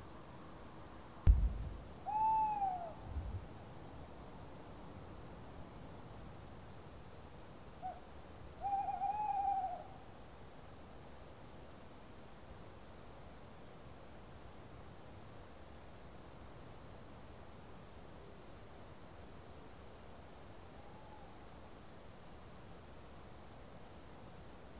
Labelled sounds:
Tawny Owl (Strix aluco)
- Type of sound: song